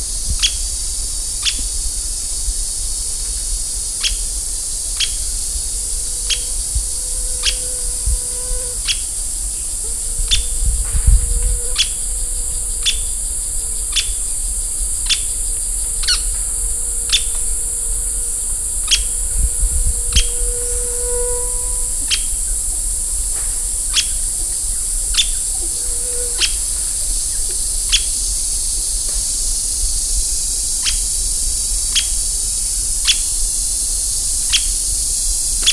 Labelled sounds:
Ochre-bellied Flycatcher (Mionectes oleagineus)
- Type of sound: song